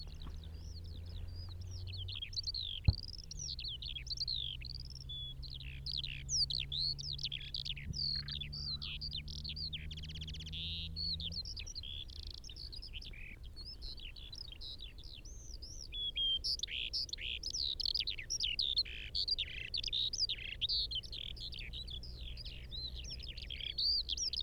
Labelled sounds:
Eurasian Skylark (Alauda arvensis)
- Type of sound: song
- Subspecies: arvensis
- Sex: male
- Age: adult
- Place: Ryedale District, (near West Lutton), North Yorkshire, England, United Kingdom
- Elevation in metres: 100
- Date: 2021-03-22 07:37